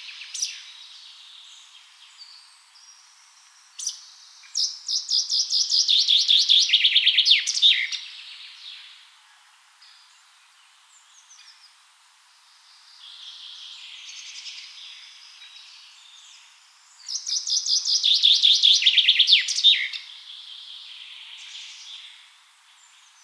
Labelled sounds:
Common Chaffinch (Fringilla coelebs)